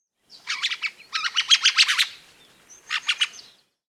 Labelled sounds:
Ring Ouzel (Turdus torquatus)
- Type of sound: flight call
- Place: Serranía de Ronda (near Ronda), Málaga, Andalucía, Spain
- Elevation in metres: 1300
- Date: 2016-03-24 09:00